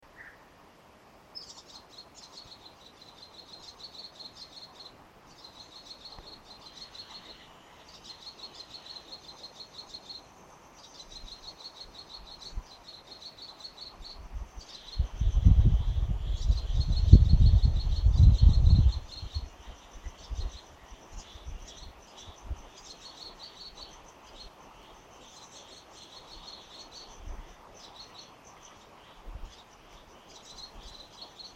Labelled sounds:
Black-chinned Yuhina (Yuhina nigrimenta)
- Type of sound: call
- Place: Timbrong, West Sikkim, Sikkim, India
- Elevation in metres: 1700
- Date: 2016-02-05 10:05